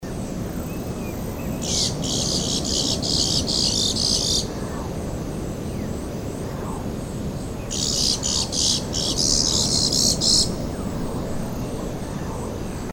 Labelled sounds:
Cardinal Lory (Pseudeos cardinalis)
- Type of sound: call
- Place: Ranongga, Western Province, Solomon Islands
- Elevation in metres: 150
- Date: 2006-12-16 17:15
- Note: Not seen. Tape ref. Edirol 16_1715